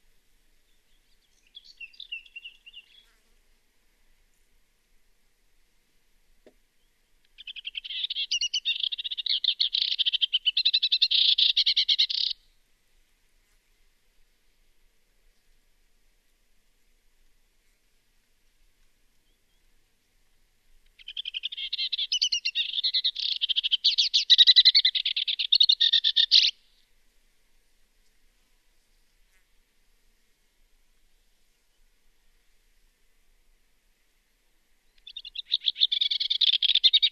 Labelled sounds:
Sykes's Warbler (Iduna rama)
- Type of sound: song